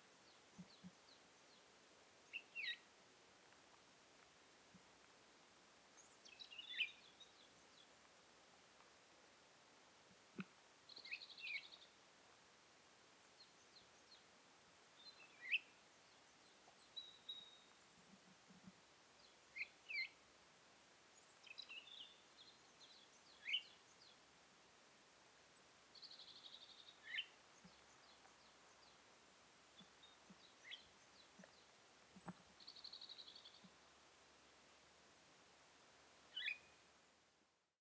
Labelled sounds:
Tenerife Blue Chaffinch (Fringilla teydea)
- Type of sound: call